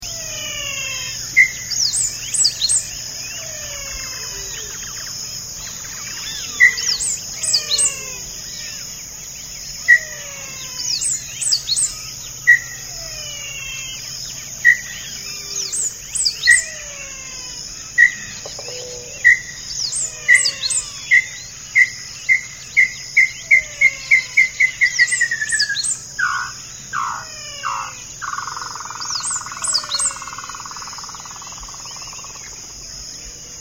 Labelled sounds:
Small-billed Tinamou (Crypturellus parvirostris)
- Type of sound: Full song
- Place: Near Trinidad, along the road to Santa Cruz, Beni, Bolivia
- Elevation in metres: 125
- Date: 1997-02-18